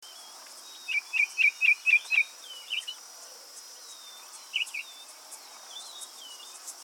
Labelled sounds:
Ashy Tit (Melaniparus cinerascens)
- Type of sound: song
- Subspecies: cinerascens
- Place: Benfontijn Gamereserve, Lejweleputswa, Free State, South Africa
- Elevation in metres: 1200
- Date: 2013-01-14